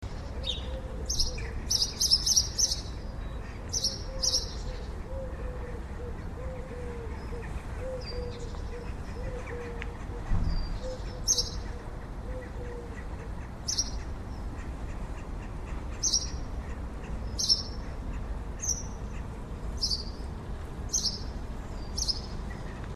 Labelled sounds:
House Sparrow (Passer domesticus)
- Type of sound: call
- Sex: male
- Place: Genneper Parken, Eindhoven, Noord-Brabant, Netherlands
- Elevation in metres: 20
- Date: 2020-03-16 08:08